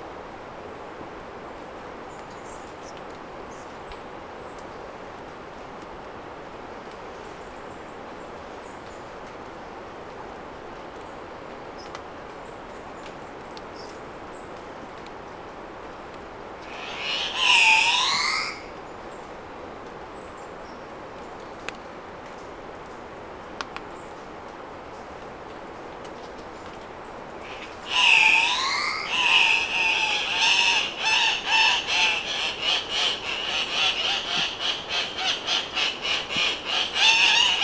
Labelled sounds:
Andean Cock-of-the-rock (Rupicola peruvianus)
- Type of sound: song